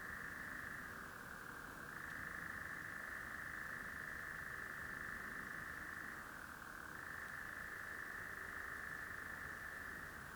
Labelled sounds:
European Nightjar (Caprimulgus europaeus)